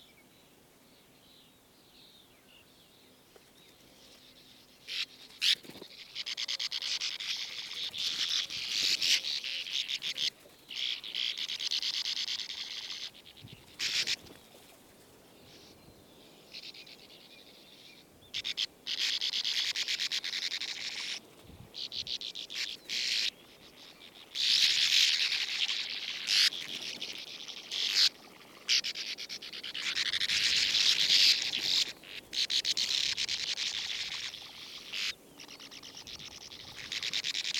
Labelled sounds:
Sand Martin (Riparia riparia)